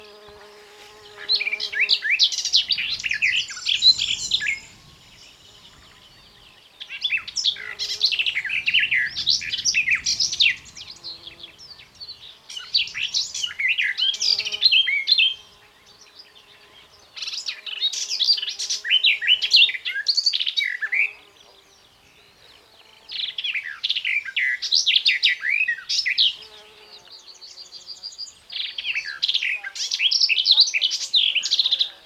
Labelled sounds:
Garden Warbler (Sylvia borin)
- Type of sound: song
- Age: adult
- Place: Garlitz, Weg zum Beobachtungsturm Buckow, Germany
- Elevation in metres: 30
- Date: 2023-05-24 11:29